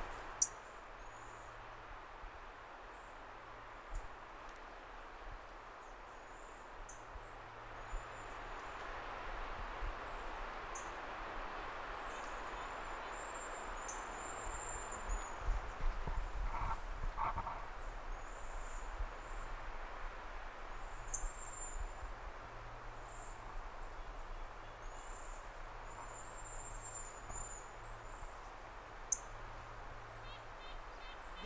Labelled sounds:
Orange-crowned Warbler (Leiothlypis celata)
- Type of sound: call